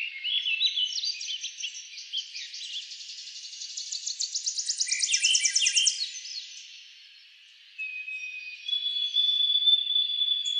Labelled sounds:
White-throated Sparrow (Zonotrichia albicollis)
- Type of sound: song